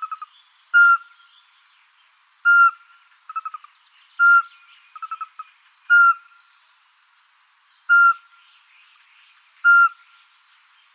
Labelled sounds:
Eurasian Pygmy Owl (Glaucidium passerinum)
- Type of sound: song